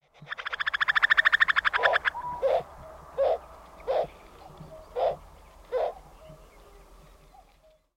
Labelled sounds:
Common Cuckoo (Cuculus canorus)
- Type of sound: call
- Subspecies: canorus
- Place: Muraviovka Park, Russian Federation
- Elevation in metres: 120
- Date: 2016-06-06 19:50